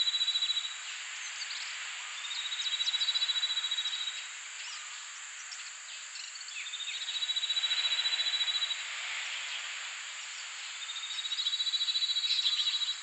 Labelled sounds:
Asian Brown Flycatcher (Muscicapa dauurica)
- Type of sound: subsong